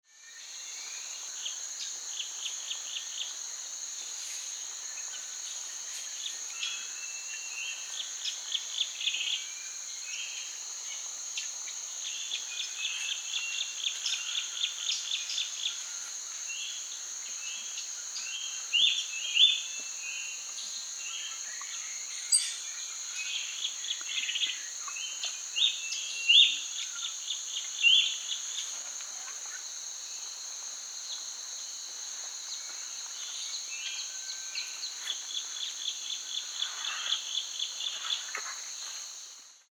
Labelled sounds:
Buff-throated Apalis (Apalis rufogularis)
- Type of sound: song
- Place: Kirimia, Semuliki National Park, Bundibugyo, Western Region, Uganda
- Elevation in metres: 700
- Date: 2015-03-09 08:51